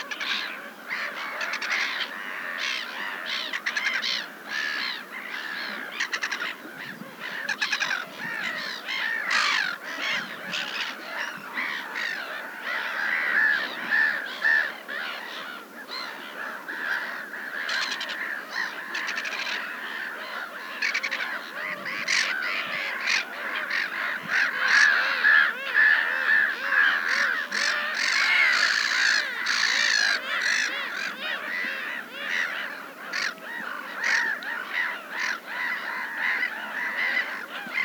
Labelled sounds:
Black-headed Gull (Chroicocephalus ridibundus)
- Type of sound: call